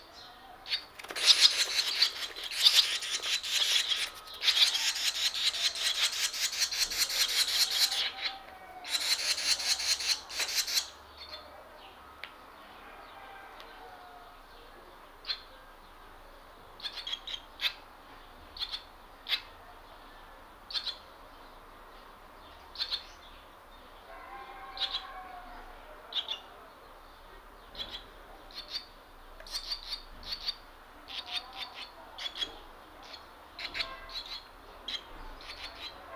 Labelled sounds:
Barn Swallow (Hirundo rustica)
- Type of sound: begging call